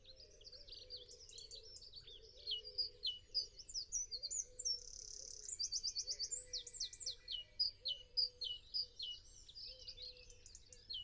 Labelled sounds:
Great Tit (Parus major)
- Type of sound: song